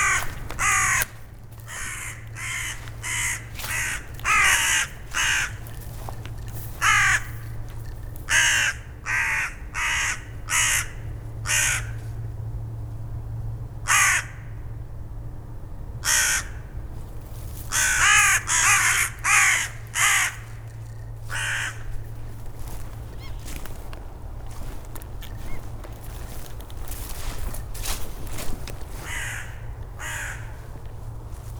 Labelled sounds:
Hooded Crow (Corvus cornix)
- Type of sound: alarm call